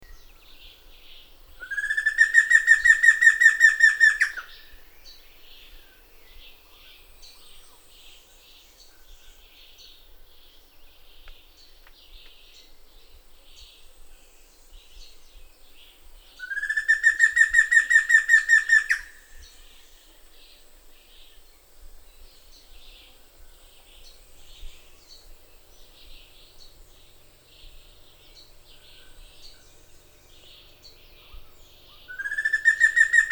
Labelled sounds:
Giant Antshrike (Batara cinerea)
- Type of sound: song
- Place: Intervales State Park, São Paulo, Brazil
- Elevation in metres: 850
- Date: 2015-12-09 10:30